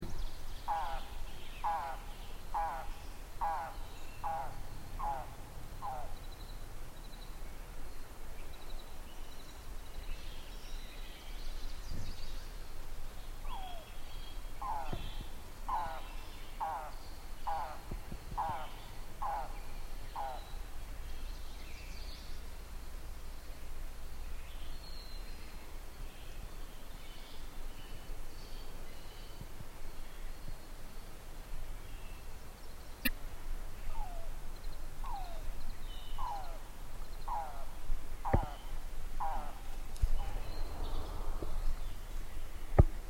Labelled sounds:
Yellow-billed Cuckoo (Coccyzus americanus)
- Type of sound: call
- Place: Trail Wood Sanctuary, Hampton, Windham County, Connecticut, United States
- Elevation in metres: 160
- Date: 2014-05-29 20:30
- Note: Two birds calling from treetops in and near open meadow, after sunset. Cloudy 60 degrees F